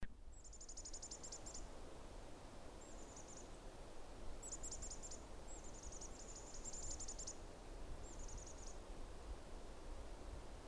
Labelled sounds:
Mountain Chickadee (Poecile gambeli)
- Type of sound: call
- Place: Little Belt Mountains, Dry Wolf Creek area, Judith Basin County, Montana, United States
- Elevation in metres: 1700
- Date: 2016-03-18 16:13